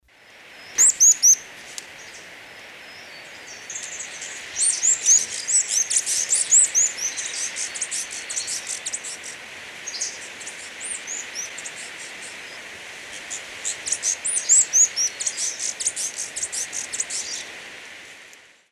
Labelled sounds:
Violet-throated Metaltail (Metallura baroni)
- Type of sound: call, song
- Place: Azuay: Cajas NP (high), Ecuador
- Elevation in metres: 3800
- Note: Moore et al. 2013: Bird Sounds of Ecuador DVD 4 birds